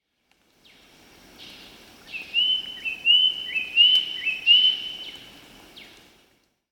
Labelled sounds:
Leaden Flycatcher (Myiagra rubecula)
- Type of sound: song
- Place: Dharug National Park (near Gunderman), New South Wales, Australia
- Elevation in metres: 220
- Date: 2013-11-09 06:00
- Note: Pre-dawn song phrase